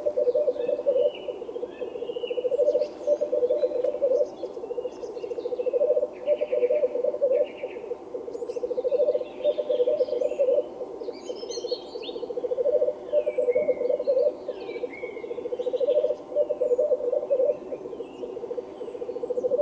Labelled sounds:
Black Grouse (Lyrurus tetrix)